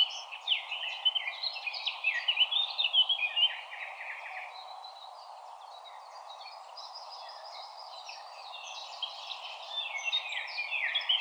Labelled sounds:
Eurasian Blackcap (Sylvia atricapilla)
- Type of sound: song